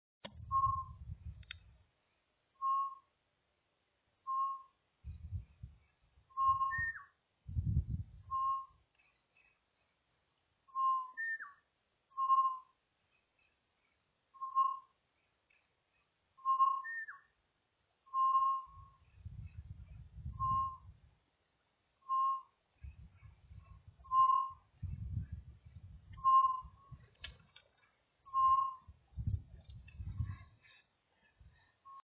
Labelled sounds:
East Coast Boubou (Laniarius sublacteus)
- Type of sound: song
- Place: Bungale, Marafa, Kilifi County, Kenya
- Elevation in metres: 120
- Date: 2019-09-20 01:00